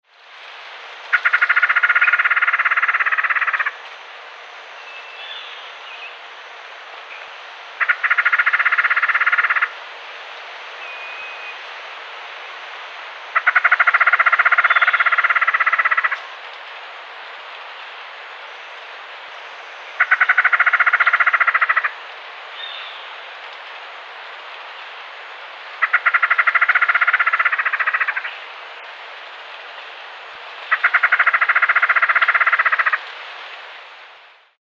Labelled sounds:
Bolivian Slaty Antshrike (Thamnophilus sticturus)
- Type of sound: song
- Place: Caparu, Santa Cruz, Bolivia
- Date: 2006-11-05